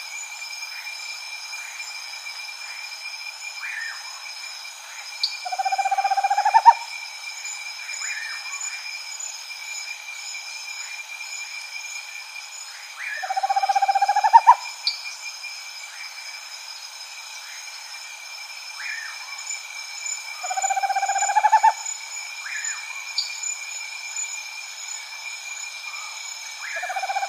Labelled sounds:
Tropical Screech Owl (Megascops choliba)
- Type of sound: song